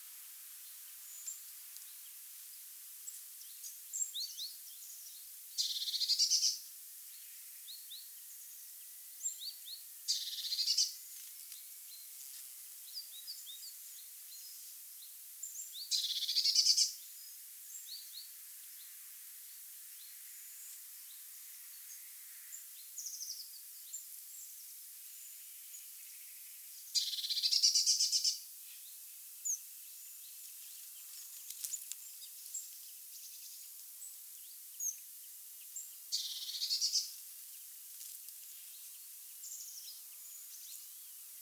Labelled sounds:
Eurasian Blue Tit (Cyanistes caeruleus)